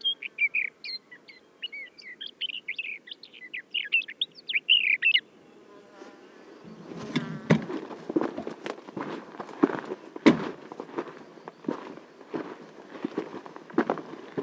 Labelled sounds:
Sage Thrasher (Oreoscoptes montanus)
- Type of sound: song